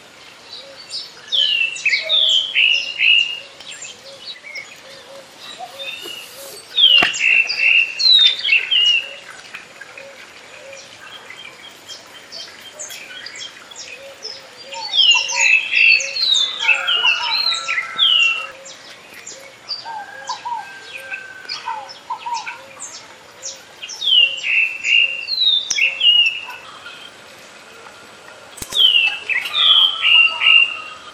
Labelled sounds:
Variable Oriole (Icterus pyrrhopterus)
- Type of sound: song
- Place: Reserva do Setor Sítio de Recreio Caraíbas-Goiânia, Goiás, Brazil
- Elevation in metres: 750
- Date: 2020-02-05 6:34